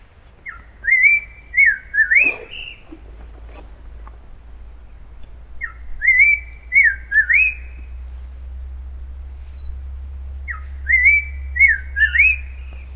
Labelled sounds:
Barred Laughingthrush (Ianthocincla lunulata)
- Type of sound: song
- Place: Aba Zangzuqiangzuzizhizhou, Sichuan Sheng, China
- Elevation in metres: 3300
- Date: 2016-06-03 10:00